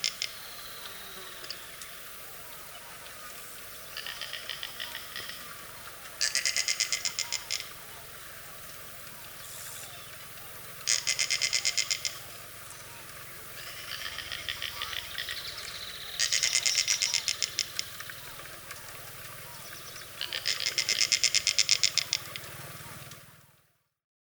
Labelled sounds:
Snail Kite (Rostrhamus sociabilis)
- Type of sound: chamado